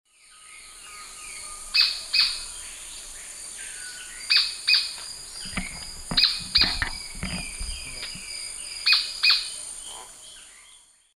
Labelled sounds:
Rusty-belted Tapaculo (Liosceles thoracicus)
- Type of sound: call
- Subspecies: erithacus
- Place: Sucumbíos: 'La Selva Jungle Lodge', n bank Río Napo, Ecuador
- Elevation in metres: 220